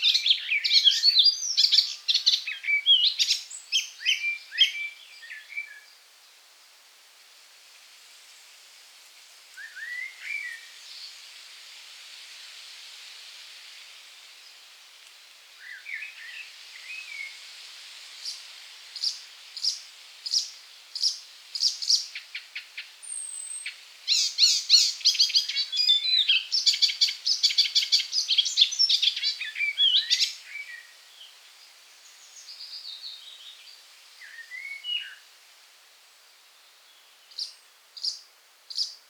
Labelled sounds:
Icterine Warbler (Hippolais icterina)